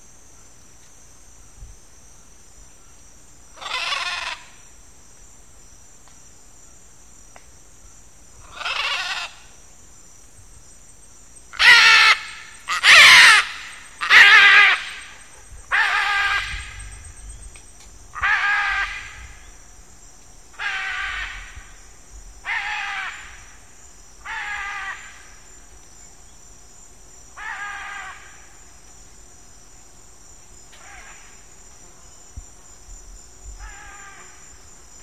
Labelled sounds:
Red-and-green Macaw (Ara chloropterus)
- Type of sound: call